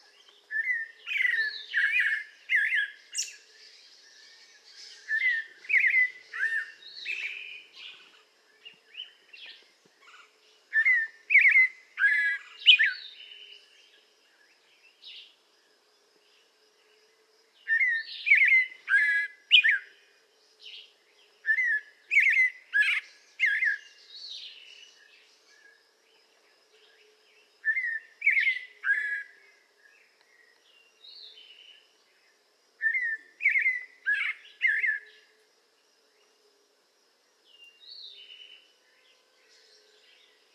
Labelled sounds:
Rufous-backed Thrush (Turdus rufopalliatus)
- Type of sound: song